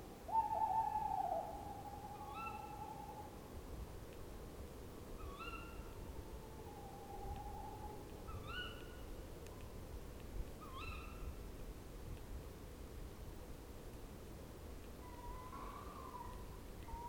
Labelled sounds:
Tawny Owl (Strix aluco)